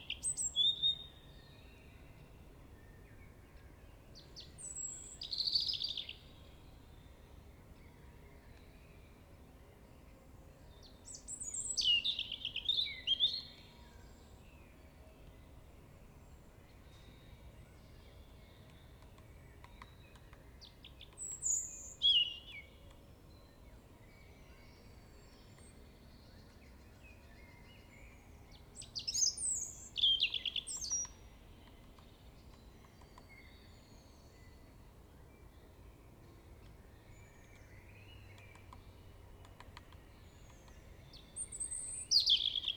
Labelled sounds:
European Robin (Erithacus rubecula)
- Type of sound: song